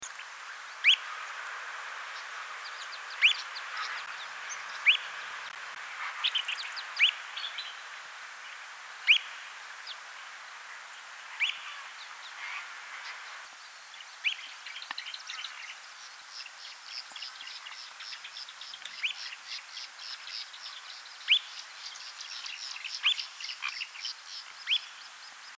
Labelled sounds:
White-fronted Plover (Charadrius marginatus)
- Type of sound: call
- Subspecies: arenaceus
- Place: Overberg DC, Overberg District Municipality, Western Cape, South Africa
- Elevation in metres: 10
- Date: 2019-11-18 12:47